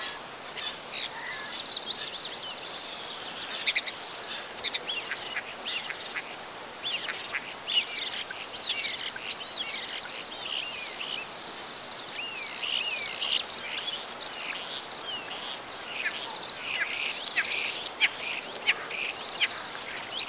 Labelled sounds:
Common Starling (Sturnus vulgaris)
- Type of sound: song